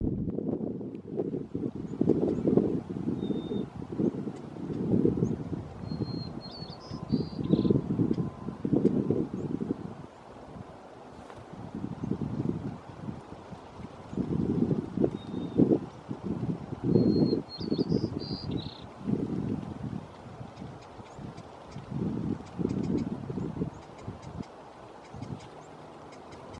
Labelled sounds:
White-crowned Sparrow (Zonotrichia leucophrys)
- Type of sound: song
- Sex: male
- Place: Rigden Reservoir, Larimer County, Colorado, United States
- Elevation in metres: 1500
- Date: 2019-10-25 16:30